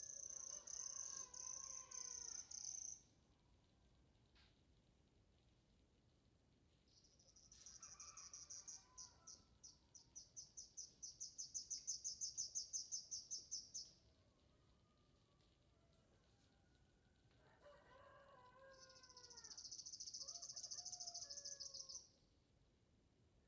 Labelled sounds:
Cyprus Wheatear (Oenanthe cypriaca)
- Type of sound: song